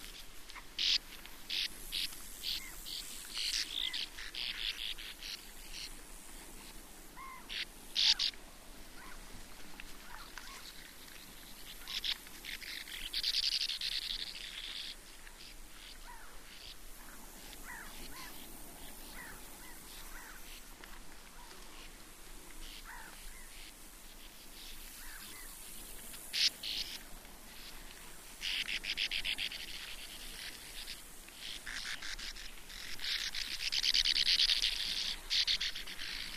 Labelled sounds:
Sand Martin (Riparia riparia)
- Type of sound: call